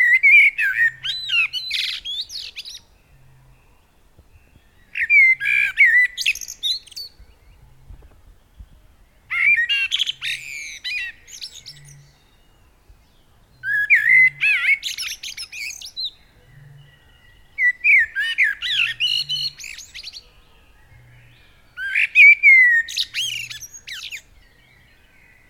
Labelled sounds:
Common Blackbird (Turdus merula)
- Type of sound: song